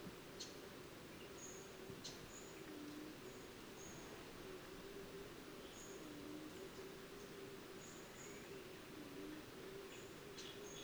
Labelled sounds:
Highland Guan (Penelopina nigra)